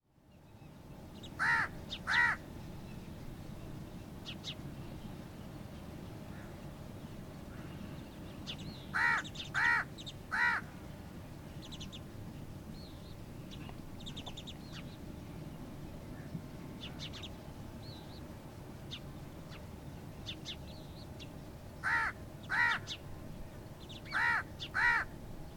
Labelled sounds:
House Crow (Corvus splendens)
- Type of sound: call
- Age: adult
- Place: Wamm Farms, Dibba Al Fujairah, Fujairah, United Arab Emirates
- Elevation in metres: 20
- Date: 2021-04-02 09:30
- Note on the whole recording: Natural calls from bird in tree on the edge of irrigated field. Also House Sparrow